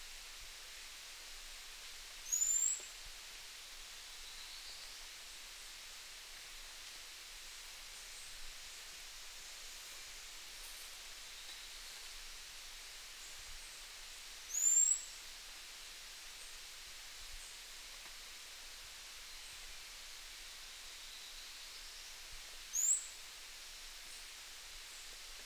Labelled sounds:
Orange-breasted Fruiteater (Pipreola jucunda)
- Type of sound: call
- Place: Amagusa Reserve Pichincha, Ecuador
- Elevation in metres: 1300
- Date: 2023-11-17 13:58